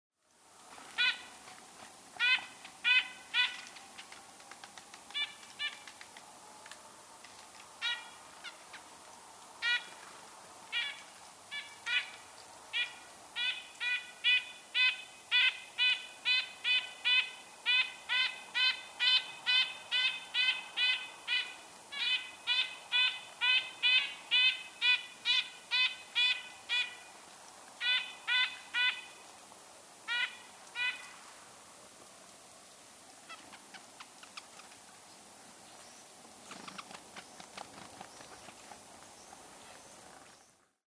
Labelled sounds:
Red-breasted Nuthatch (Sitta canadensis)
- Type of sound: call, flight call
- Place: Poplar Lake Campground area, near Gunflint Trail (near Grand Marais), Cook County, Minnesota, United States
- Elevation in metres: 600
- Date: 2014-10-27 14:49
- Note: pair, flight at end, mostly spruce habitat there were large mix-species flocks of mostly Black-capped Chickadees and Red-breasted Nuthatches in area